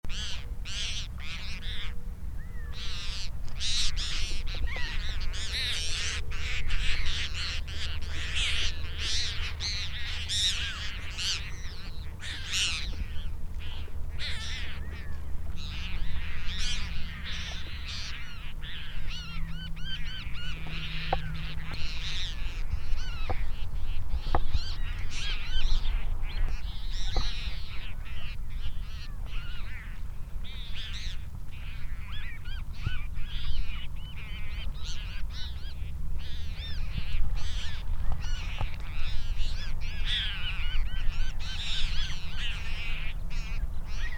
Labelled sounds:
Bonaparte's Gull (Chroicocephalus philadelphia)
- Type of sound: call
- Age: adult
- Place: Mecca, Riverside County, California, United States
- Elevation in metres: -70
- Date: 2020-01-01 11:30
- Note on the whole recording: There is currently close to 1000 Bonaparte's Gulls at this location at the Salton Sea. The little harbor must have more fresh water as many birds come in to the harbor to bathe and drink. There was about 100 BOGUs in the harbor at all times, but groups went out to sea to gather in groups about 30 meters off shore. As the birds flushed for whatever reason it would get loud with their calls; yet then they would get suddenly quiet as well